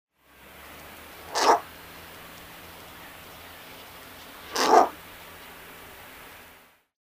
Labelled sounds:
Yellow-crowned Night Heron (Nyctanassa violacea)
- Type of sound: call
- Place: Imperial Beach Sports Park, San Diego County, California, United States
- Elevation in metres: 10
- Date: 2020-03-24 07:06
- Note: an adult called near nest